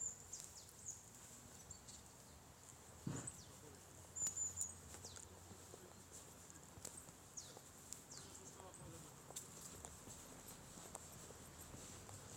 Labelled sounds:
Marsh Tit (Poecile palustris)
- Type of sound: call